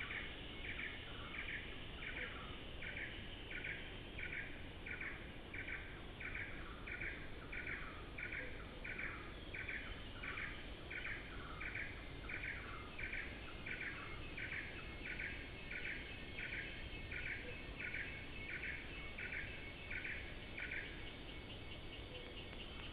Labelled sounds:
Blue-eared Barbet (Psilopogon duvaucelii)
- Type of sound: song